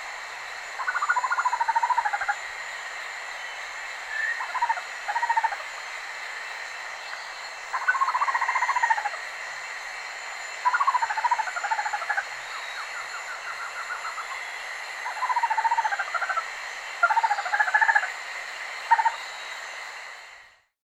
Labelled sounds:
White-tailed Trogon (Trogon chionurus)
- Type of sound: call